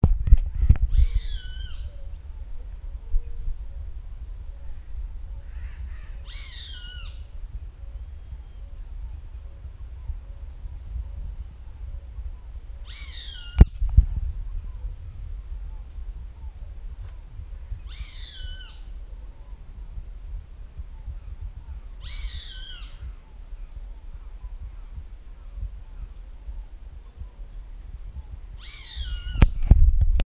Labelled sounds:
Roadside Hawk (Rupornis magnirostris)
- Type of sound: call
- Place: Iporá, Brazil
- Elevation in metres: 556
- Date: 2013-04-27 09:24
- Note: The specimen was recorded in a dry forest at Fazenda Macaco. I thank Mateus França de Souza to the help during fieldwork